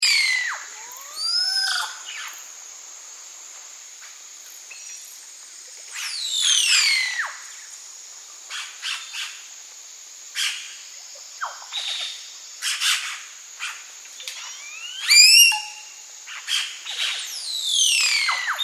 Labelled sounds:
Casqued Oropendola (Cacicus oseryi)
- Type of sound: call, song
- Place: Providencia Trail, Parque Nacional Yasuni, Orellana, Ecuador
- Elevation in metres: 250
- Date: 2012-02-09 08:55
- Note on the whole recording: Natural song and calls from a pure colony (numbering 40+ birds) nesting in a Cecropia over a stream. The most vocal male on the recording was eventually seen (8-10m up in neighboring Cecropia): it leaned forward slightly when singing, and would throw out its wings, but did not fall foward as do Psarocolius